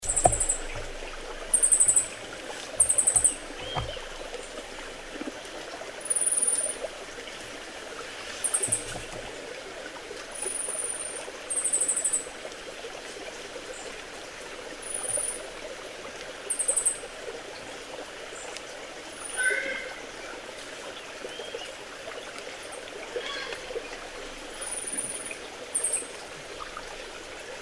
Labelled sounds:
Blue-faced Parrotfinch (Erythrura trichroa)
- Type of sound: call
- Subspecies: sigillifer
- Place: Rondon Ridge, Mount Hagen, Dei District, Western Highlands Province, Papua New Guinea
- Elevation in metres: 1600
- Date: 2007-07-02 07:45